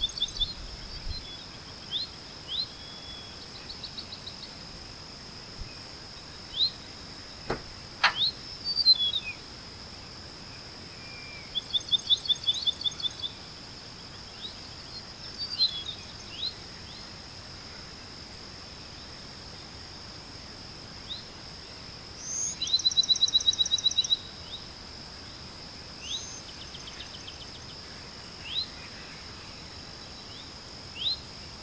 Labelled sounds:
Bachman's Sparrow (Peucaea aestivalis)
- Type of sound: song